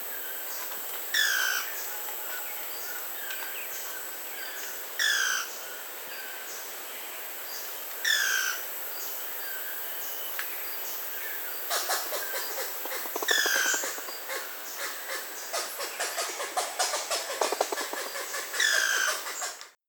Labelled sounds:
Southern Bentbill (Oncostoma olivaceum)
- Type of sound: call, flight call
- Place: Achiote Road, Colón Province, Panama
- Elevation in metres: 30
- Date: 2019-01-26 09:50